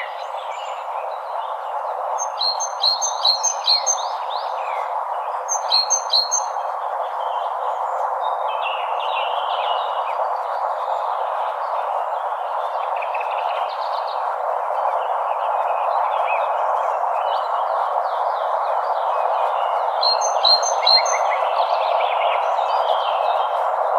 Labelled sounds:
Great Tit (Parus major)